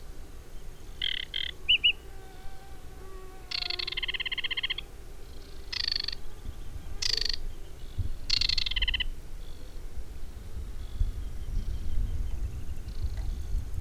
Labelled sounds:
Aquatic Warbler (Acrocephalus paludicola)
- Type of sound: song